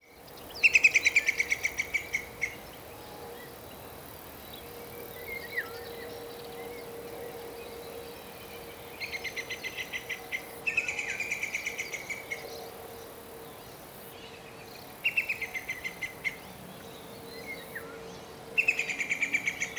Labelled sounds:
Iberian Green Woodpecker (Picus sharpei)
- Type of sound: call
- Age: juvenile
- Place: Luz de Tavira (near Moncarapacho), Tavira, Faro District, Portugal
- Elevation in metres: 10
- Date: 2022-05-14 11:55